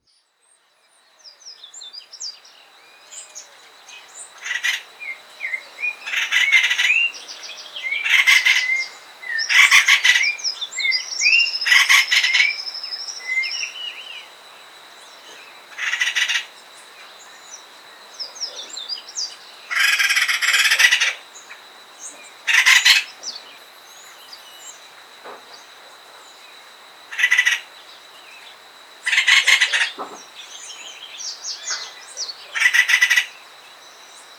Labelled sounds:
Acorn Woodpecker (Melanerpes formicivorus)
- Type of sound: alarm call
- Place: Jardín, Antioquia, Colombia
- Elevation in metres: 1800
- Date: 2022-07-14 06:05